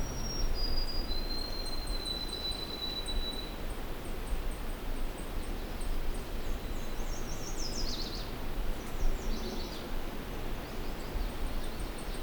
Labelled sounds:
White-throated Sparrow (Zonotrichia albicollis)
- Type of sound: song